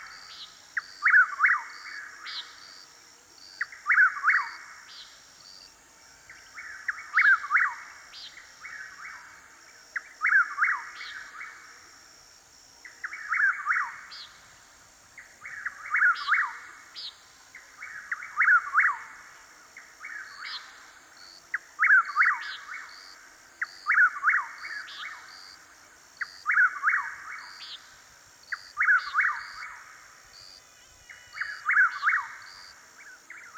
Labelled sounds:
Chuck-will's-widow (Antrostomus carolinensis)
- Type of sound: song